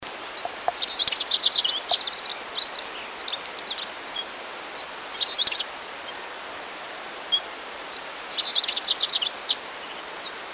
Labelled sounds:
Citril Finch (Carduelis citrinella)
- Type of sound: call, song
- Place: Plateau de Beille, Pech, Midi-Pyrenees, France
- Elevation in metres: 1500
- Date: 2011-05-15
- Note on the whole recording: At least 15 birds mingling about on the side of the road up to the ski resort